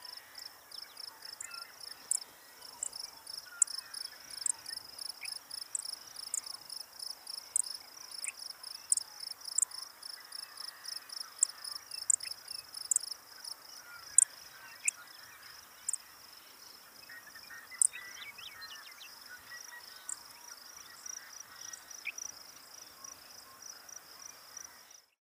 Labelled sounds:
Grasshopper Sparrow (Ammodramus savannarum)